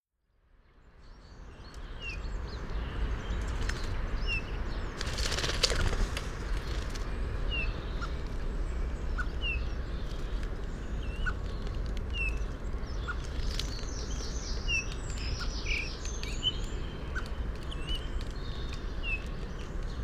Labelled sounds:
Eurasian Bullfinch (Pyrrhula pyrrhula)
- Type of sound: call, subsong
- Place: Cobh, Cork, County Cork, Ireland
- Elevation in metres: 0
- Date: 2021-01-23 07:00